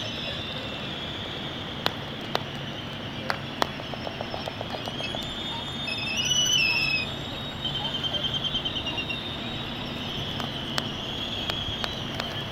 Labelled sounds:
Laysan Albatross (Phoebastria immutabilis)